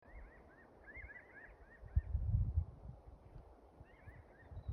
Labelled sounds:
Pinyon Jay (Gymnorhinus cyanocephalus)
- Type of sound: call
- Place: Sierra Nevada (near Markleeville), Alpine County, California, United States
- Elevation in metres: 1700
- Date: 2020-08-15 13:27
- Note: 3 Pinyon Jays flying from tree to tree